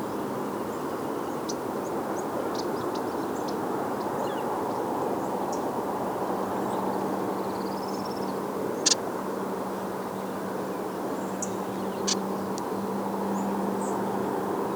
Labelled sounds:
Ruby-crowned Kinglet (Corthylio calendula)